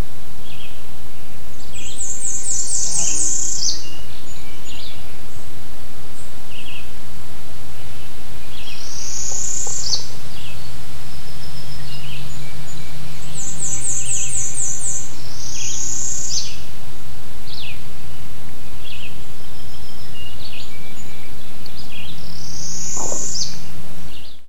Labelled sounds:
Northern Parula (Setophaga americana)
- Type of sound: song